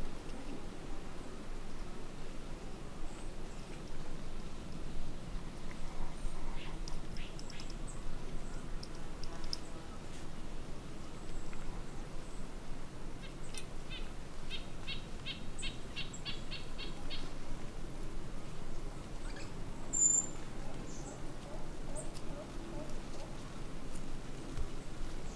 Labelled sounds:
Brown Creeper (Certhia americana)
- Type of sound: call